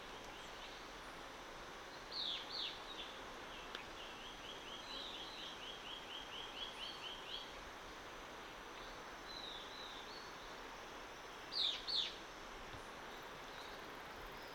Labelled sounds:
Euler's Flycatcher (Lathrotriccus euleri)
- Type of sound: call
- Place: San Ignacio de Velasco (near Leticia), José Miguel de Velasco, Santa Cruz Department, Bolivia
- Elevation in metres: 220
- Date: 2021-05-07 10:25
- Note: Dante Buzetti helped to identify this species